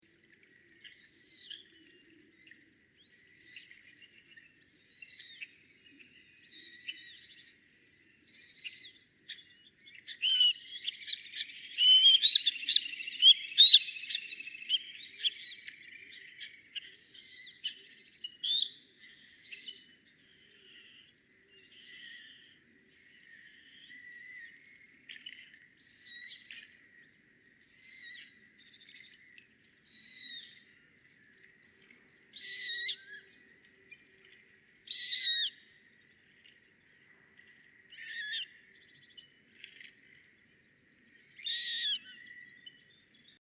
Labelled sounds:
Black-necked Grebe (Podiceps nigricollis)
- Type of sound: call
- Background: (Achtergrond: Dodaars)
- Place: Smientenplas, Kallo, Oost-Vlaanderen, Belgium
- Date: 2008-05-04 07:30